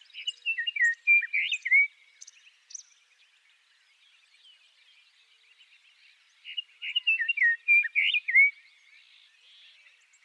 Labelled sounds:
Scott's Oriole (Icterus parisorum)
- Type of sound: dawn song